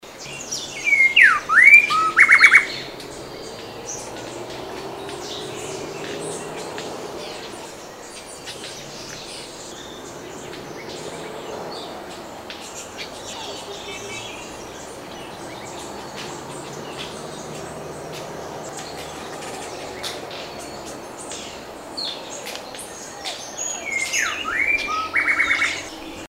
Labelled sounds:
Black-throated Wren (Pheugopedius atrogularis)
- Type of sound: song
- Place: Rancho Naturalista, Costa Rica
- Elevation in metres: 950
- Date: 2014-01-07 07:30